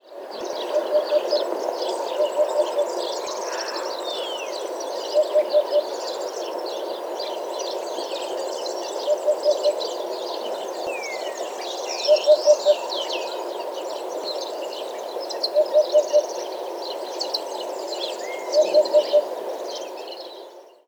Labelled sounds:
Eurasian Hoopoe (Upupa epops)
- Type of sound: song
- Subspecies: epops
- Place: Parc Natural El Fondo d'Elx-Crevillent, Spain
- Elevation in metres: 10
- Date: 2022-04-26 06:00
- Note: Zoom F6 Telinga stereo mk2 in nearby fields